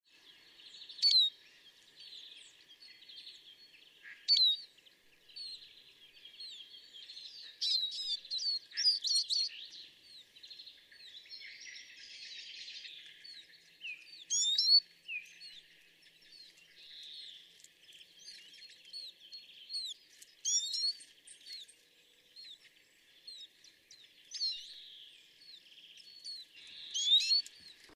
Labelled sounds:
Eurasian Siskin (Spinus spinus)
- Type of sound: call
- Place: Källedalen, Fröstorp, Tibro, Västergötland, Sweden
- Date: 2008-10-04